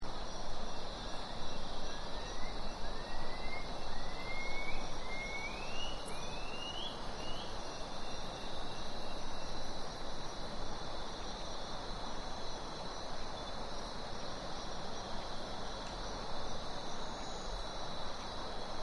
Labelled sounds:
Red-throated Piping Guan (Pipile cujubi)
- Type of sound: song
- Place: Cristalino Jungle Lodge, MT, Brazil
- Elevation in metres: 260
- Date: 2011-09-13 04:05
- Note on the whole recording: Pre-dawn vocalizing near the lodge volunteer dorms. Terra firme forest